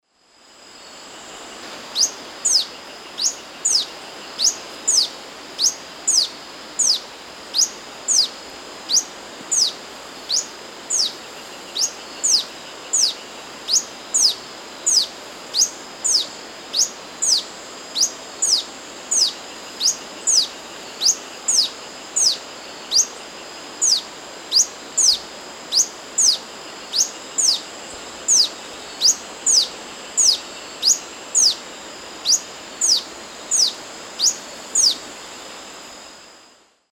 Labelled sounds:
Yellow-throated Bush Tanager (Chlorospingus flavigularis)
- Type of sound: dawn song
- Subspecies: flavigularis
- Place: Zamora-Chinchipe: Río Bombuscaro, Ecuador
- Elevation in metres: 1000